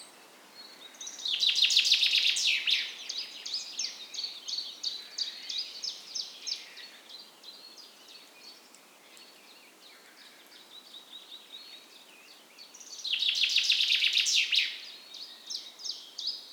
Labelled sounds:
Common Chaffinch (Fringilla coelebs)
- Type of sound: song